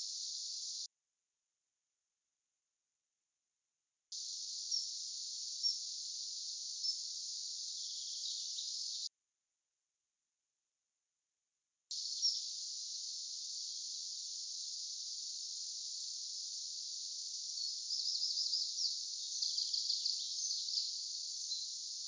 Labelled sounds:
Common Kingfisher (Alcedo atthis)
- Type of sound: call